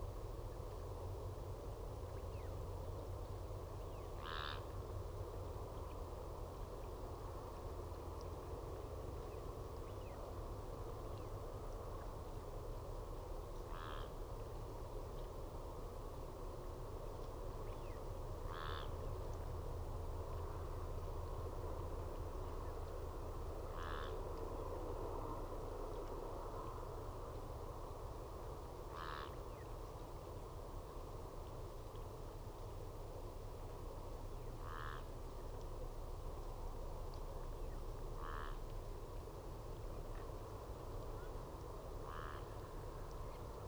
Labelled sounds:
Mute Swan (Cygnus olor)
- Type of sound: call